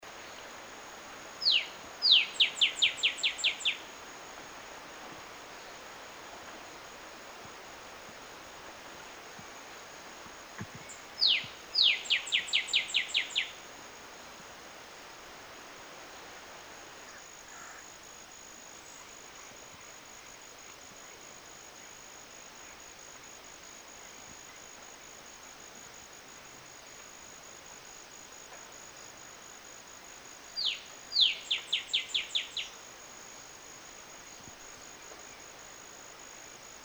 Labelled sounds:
Green-backed Sparrow (Arremonops chloronotus)
- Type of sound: song
- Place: Rio Bravo Research Area, Orange Walk Dist., Belize
- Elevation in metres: 100
- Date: 1994-02-18